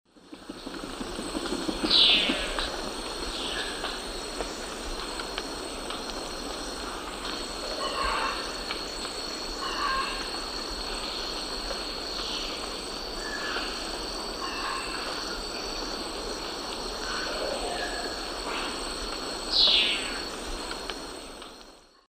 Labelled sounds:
White-crowned Manakin (Pseudopipra pipra)
- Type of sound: song
- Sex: male
- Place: Pastaza: Kapawi area, Ecuador
- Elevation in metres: 250
- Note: Moore et al. 2013: Bird Sounds of Ecuador DVD. 5 minutes after playback